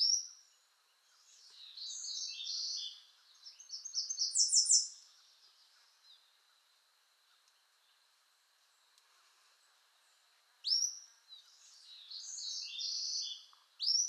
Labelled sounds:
Cordilleran Flycatcher (Empidonax occidentalis)
- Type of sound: call